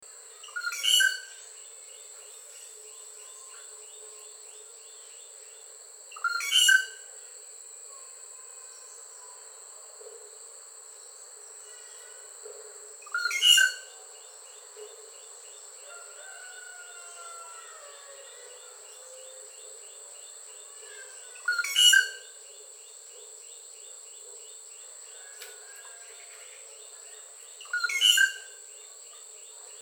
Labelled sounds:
Rufous Treepie (Dendrocitta vagabunda)
- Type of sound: call, song
- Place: Aldona, North Goa, Goa, India
- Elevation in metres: 0
- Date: 2012-09-18 10:26